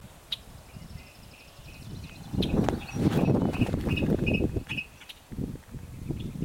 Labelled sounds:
Virginia Rail (Rallus limicola)
- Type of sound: song
- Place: Douro-Dummer (near Harcourt), Peterborough County, Ontario, Canada
- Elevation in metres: 240
- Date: 2015-04-26 08:00
- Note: Recorded from Sawyer creek beside road